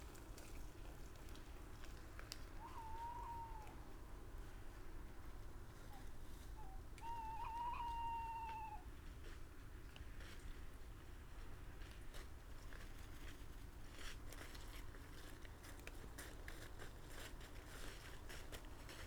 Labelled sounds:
Tawny Owl (Strix aluco)
- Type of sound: call
- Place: Ryedale District, (near Helperthorpe), North Yorkshire, England, United Kingdom
- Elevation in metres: 90
- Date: 2020-11-10 06:18